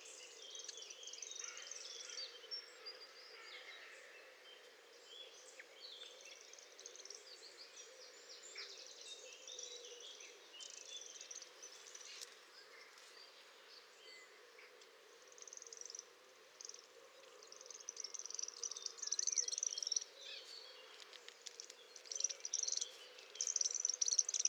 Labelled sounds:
Common Grasshopper Warbler (Locustella naevia)